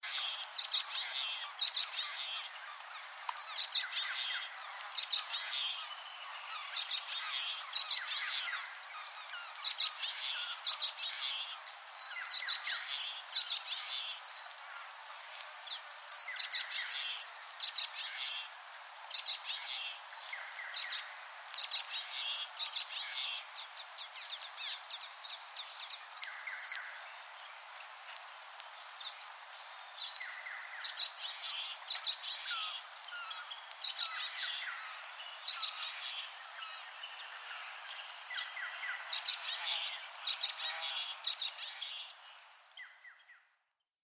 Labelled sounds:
Common Waxbill (Estrilda astrild)
- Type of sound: song
- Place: Reserva Ecológica de Guapi Açu (REGUA), RJ, Brazil
- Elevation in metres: 30
- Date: 2015-08-30 09:00